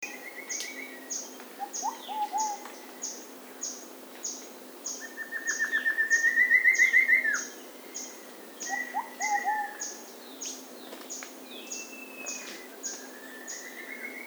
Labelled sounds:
Rusty-breasted Antpitta (Grallaricula ferrugineipectus)
- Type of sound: song
- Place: Barinitas, Bolivar, Barinas, Venezuela
- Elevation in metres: 1400
- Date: 2009-02-19 11:00